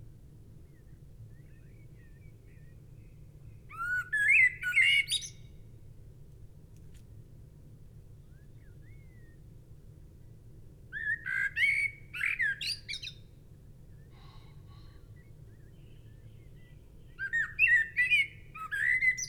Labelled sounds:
Common Blackbird (Turdus merula)
- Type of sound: song